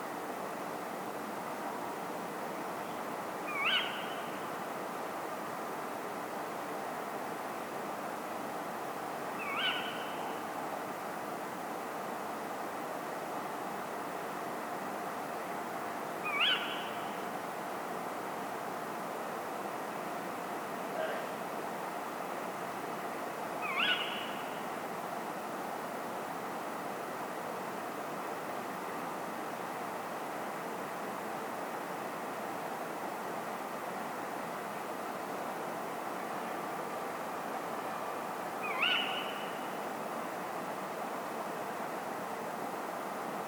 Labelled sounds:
Tawny Owl (Strix aluco)
- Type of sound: call